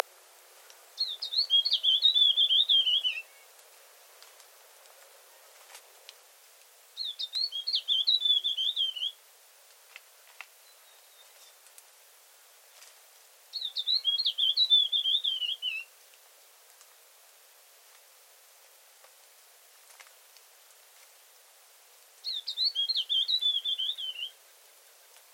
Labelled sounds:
Jerdon's Babbler (Chrysomma altirostre)
- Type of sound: song
- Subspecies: scindicum
- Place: Kot Qaim Khan, Ferozepur, Punjab, India
- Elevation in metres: 200
- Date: 2018-12-29 09:00